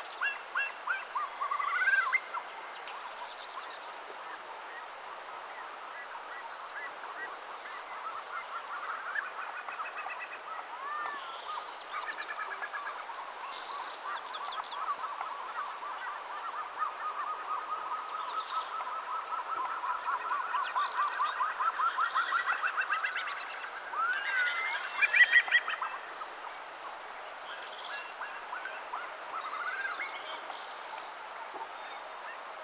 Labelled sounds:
Altai Snowcock (Tetraogallus altaicus)